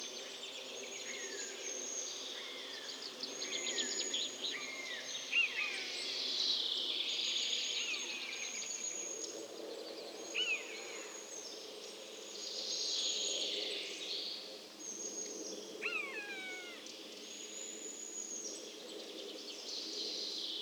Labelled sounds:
Common Buzzard (Buteo buteo)
- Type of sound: call, flight call, short calls
- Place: Rambouillet, Yvelines, Île-de-France, France
- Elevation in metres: 170
- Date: 2020-03-07 07:00